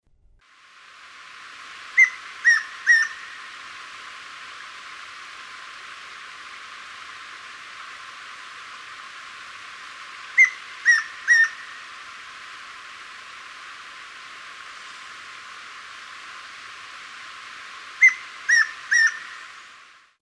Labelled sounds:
Tawny Antpitta (Grallaria quitensis)
- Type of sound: song
- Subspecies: quitensis
- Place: Napo: N of Papallacta, Ecuador
- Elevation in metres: 4000